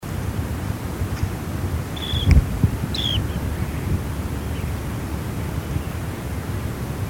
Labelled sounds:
Dunlin (Calidris alpina)
- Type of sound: call
- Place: Keldsnor, Denmark
- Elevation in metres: 1
- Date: 1987-08-16
- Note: Tape ref. A_88-94